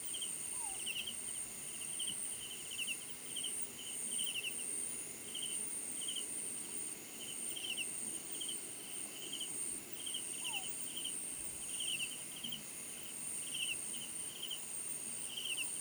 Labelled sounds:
Collared Scops Owl (Otus lettia)
- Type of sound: song
- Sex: male
- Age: adult
- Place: Song Phi Nong, Kaeng Krachan District, Phetchaburi, Thailand
- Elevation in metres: 110
- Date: 2023-11-25 0:59